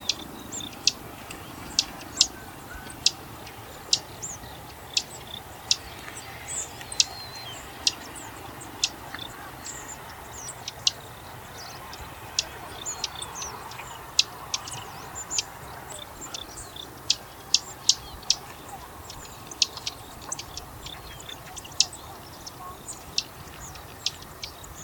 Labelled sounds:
Dusky Warbler (Phylloscopus fuscatus)
- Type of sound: call
- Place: Happy Island, Hebei, China
- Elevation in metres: 2
- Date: 2010-09-29